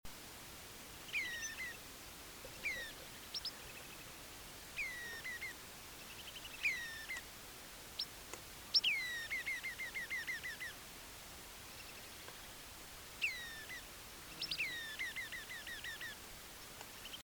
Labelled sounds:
Common Babbler (Argya caudata)
- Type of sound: call
- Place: saldi pond amreli gujarat india, India
- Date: 2011-09-08